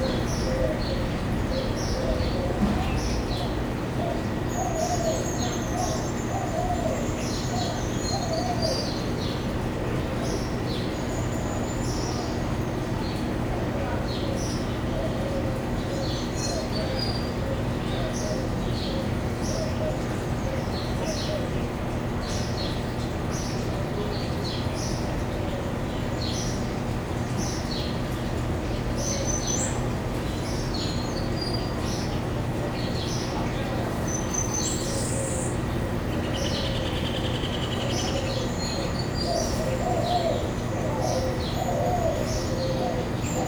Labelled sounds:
Plain Pigeon (Patagioenas inornata)
- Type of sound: song